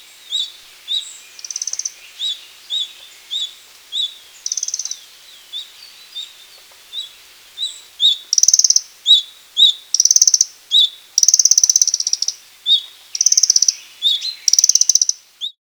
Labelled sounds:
Red-breasted Flycatcher (Ficedula parva)
- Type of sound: call